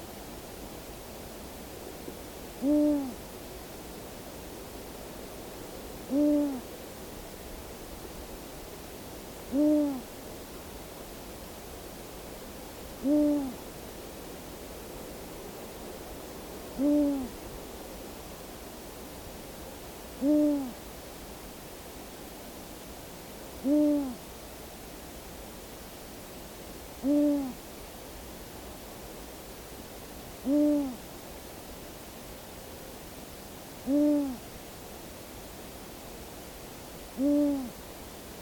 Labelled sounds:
Long-eared Owl (Asio otus)
- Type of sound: song